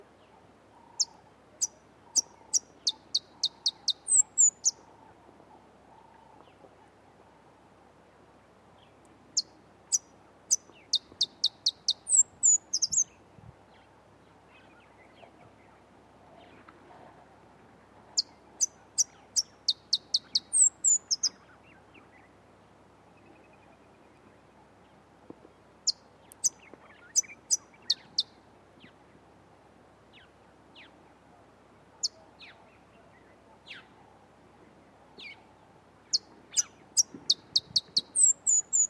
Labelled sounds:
Marico Sunbird (Cinnyris mariquensis)
- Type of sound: song
- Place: Mabuasehube, Kgalagadi South, Kgalagadi District, Botswana
- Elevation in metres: 1000
- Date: 2017-12-17 06:00